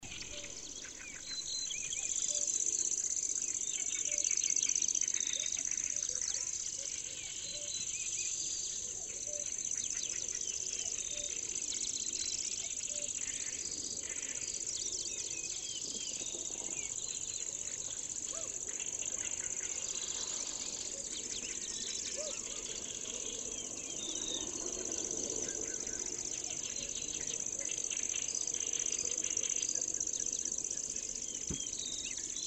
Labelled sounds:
Lanceolated Warbler (Locustella lanceolata)
- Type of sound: song
- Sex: male
- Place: Choibalsan, Kherlen, Dornod, Mongolia
- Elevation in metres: 750
- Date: 2015-06-18 04:00